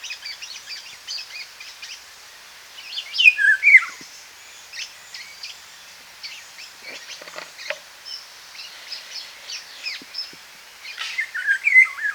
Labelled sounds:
Eurasian Golden Oriole (Oriolus oriolus)